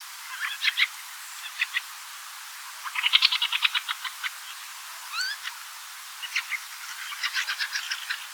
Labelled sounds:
Fieldfare (Turdus pilaris)
- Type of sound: call
- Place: Roccalbegna, Provincia di Grosseto, Toscana, Italy
- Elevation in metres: 200
- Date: 2005-12-26 13:00